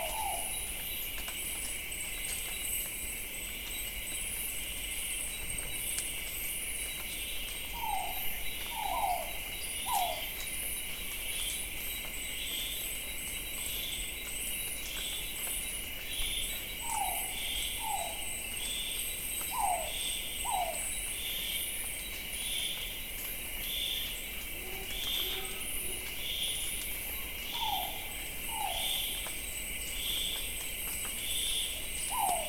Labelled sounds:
Papuan Boobook (Ninox theomacha)
- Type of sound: song